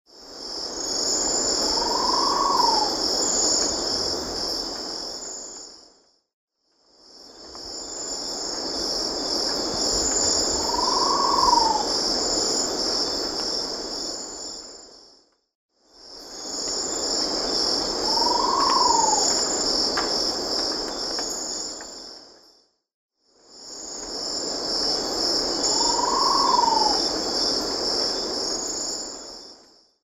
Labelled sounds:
Choco Screech Owl (Megascops centralis)
- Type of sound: song
- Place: Esmeraldas: Corriente Grande, Salto del Bravo, Río Bravo, Ecuador
- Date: 2001-05-28
- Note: Moore et al. 2013: Bird Sounds of Ecuador DVD Intervals partially shortened